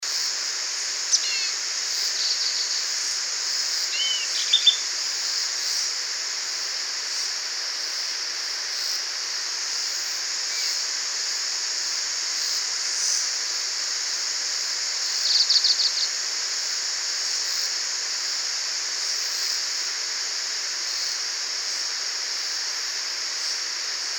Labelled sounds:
Orange-bellied Euphonia (Euphonia xanthogaster)
- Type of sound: Call
- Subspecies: oressinoma
- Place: Montezuma Peak Road, Pueblo Rico, Risaralda, W Andes - Tatama National Park, Colombia
- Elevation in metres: 1550
- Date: 2012-04-23 15:18
- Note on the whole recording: Montane forest. I saw Myiotriccus ornatus vocalising as I recorded this cut but I don't which of the sounds recorded belong to it or to other species which I didn't see. Posted as mystery (forum Nr. 3563) and resolved